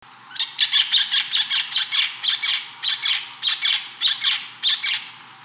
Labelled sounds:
Scaly-headed Parrot (Pionus maximiliani)
- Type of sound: call
- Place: Mucuri, Bahia, Brazil
- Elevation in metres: 40
- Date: 2019-08-24 06:00
- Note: FCF 2754